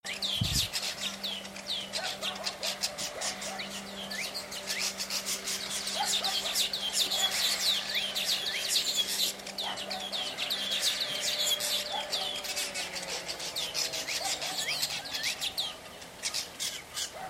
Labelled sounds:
Cape Weaver (Ploceus capensis)
- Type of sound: call
- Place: Grahamstown, Western District, Eastern Cape, South Africa
- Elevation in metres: 600
- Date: 2014-09-04 11:00
- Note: Bird recorded while displaying and hanging upside down while holding onto the underside of a nest